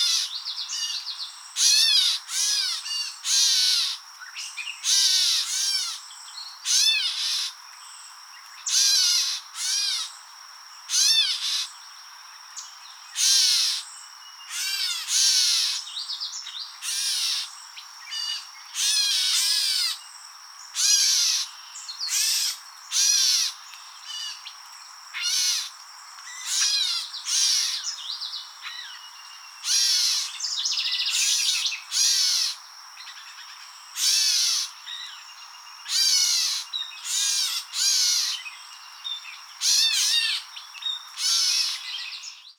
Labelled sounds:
Grey Catbird (Dumetella carolinensis)